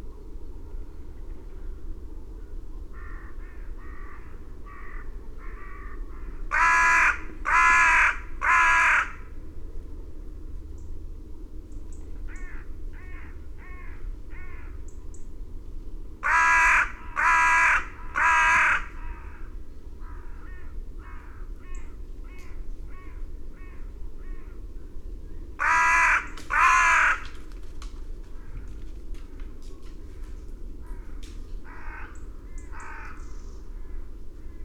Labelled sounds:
Carrion Crow (Corvus corone)
- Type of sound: call